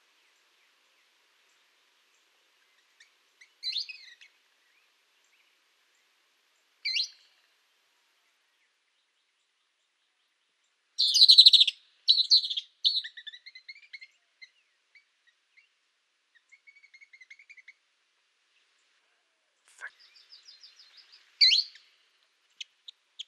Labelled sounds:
Thick-billed Kingbird (Tyrannus crassirostris)
- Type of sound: call